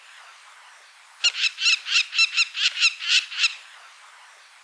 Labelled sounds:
Peregrine Falcon (Falco peregrinus)
- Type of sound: call, flight call
- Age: juvenile
- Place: Hyères, Var, Provence-Alpes-Côte d'Azur, France
- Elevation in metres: 0
- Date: 2017-06-18 20:00